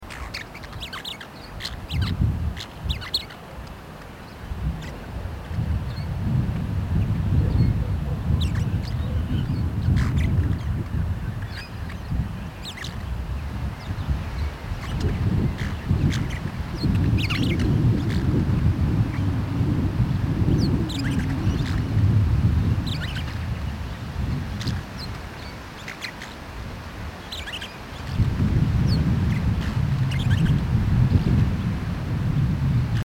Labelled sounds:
Red-rumped Parrot (Psephotus haematonotus)
- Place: Northern Memorial Park (near Glenroy), Moreland City, Victoria, Australia
- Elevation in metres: 80
- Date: 2021-09-25 16:30
- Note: A male eating flowers on a lawn and calling with his beak full